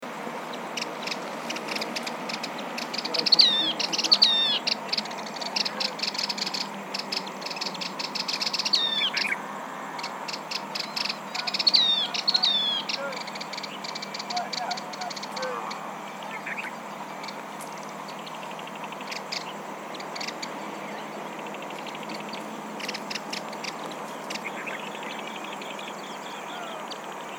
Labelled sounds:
Yellow-eyed Babbler (Chrysomma sinense)
- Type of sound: call
- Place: Maharashtra, nr Chistur [west of Nagpur], India
- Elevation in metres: 325
- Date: 2013-02-02 16:20
- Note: Small group of about four birds. These are probably all calls rather than the song?